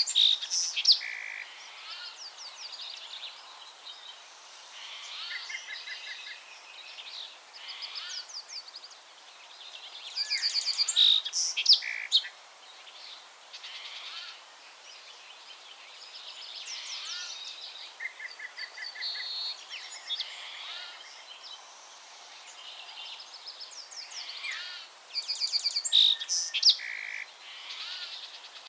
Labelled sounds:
Song Sparrow (Melospiza melodia)
- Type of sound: song